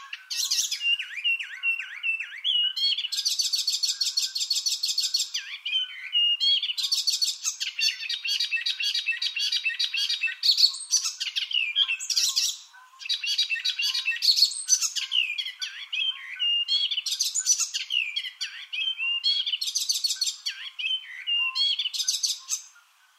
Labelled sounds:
Icterine Warbler (Hippolais icterina)
- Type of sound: song